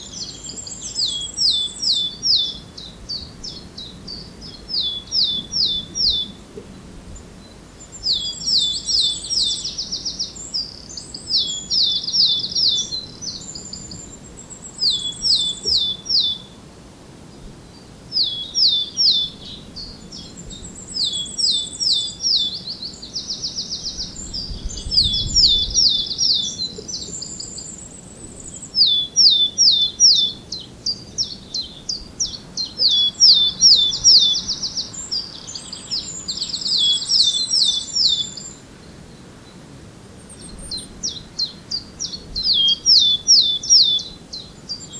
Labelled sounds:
Willow Tit (Poecile montanus)
- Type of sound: song
- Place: Rhineland-Palatinate (near Wiesbaum), Cologne, Rheinland-Pfalz, Germany
- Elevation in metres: 480
- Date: 2017-04-08 11:40